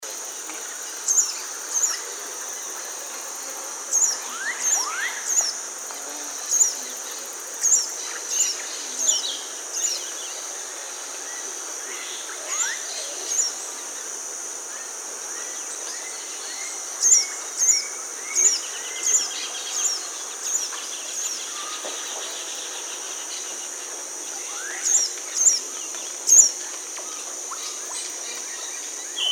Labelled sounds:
Olive-spotted Hummingbird (Talaphorus chlorocercus)
- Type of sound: song
- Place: Isla Islandia, Loreto, Peru
- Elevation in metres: 80
- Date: 2013-07-31 09:00
- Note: Natural song from a bird perched about 2m up in small beside Cecropias by pasture around edge of village on old island